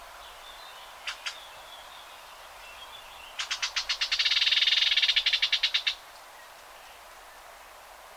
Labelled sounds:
Barred Warbler (Curruca nisoria)
- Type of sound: alarm call
- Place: Gmina Lądek-Zdrój (near Radochów), Powiat kłodzki, Województwo dolnośląskie, Poland
- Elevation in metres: 500
- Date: 2019-05-30 15:30
- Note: rose and hawthorns bushes next to the meadow